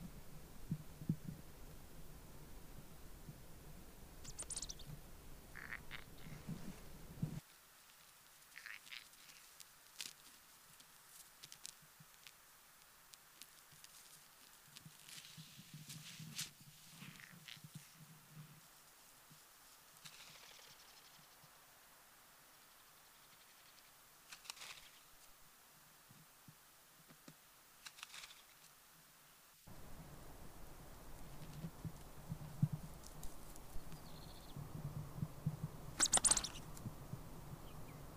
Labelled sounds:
Caucasian Grouse (Lyrurus mlokosiewiczi)